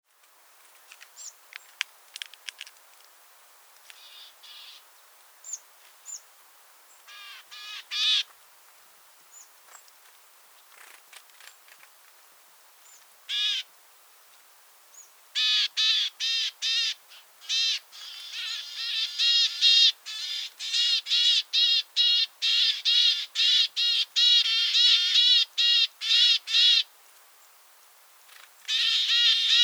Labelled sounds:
Willow Tit (Poecile montanus)
- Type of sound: call
- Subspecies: montanus
- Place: Smolnik, Bieszczady Mountains, Poland
- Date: 2010-01-01 13:00
- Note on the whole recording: warning call in stuacion of pursuit competition for food looks like typical in region at winter